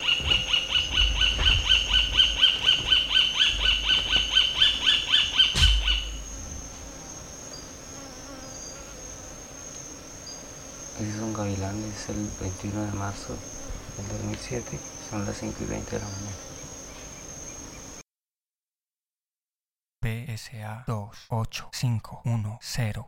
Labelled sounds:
Roadside Hawk (Rupornis magnirostris)
- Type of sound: call
- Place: Colombia Resguardo Unificado Selva de Matavén, Cumaribo, Vichada, Colombia
- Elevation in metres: 190